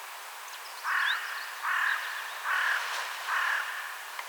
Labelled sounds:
Carrion Crow (Corvus corone)
- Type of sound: call
- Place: Baikal Ringing Station, Tankhoy, Irkutsk, Russian Federation
- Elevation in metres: 440
- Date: 2018-05-23 07:52